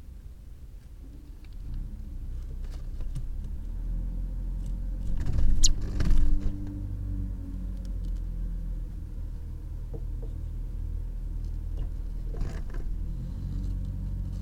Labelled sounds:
Mangrove Warbler (Setophaga petechia)
- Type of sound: call